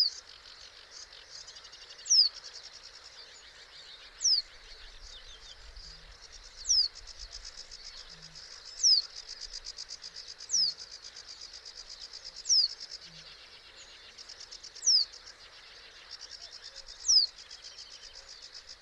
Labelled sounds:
Common Reed Bunting (Emberiza schoeniclus)
- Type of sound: call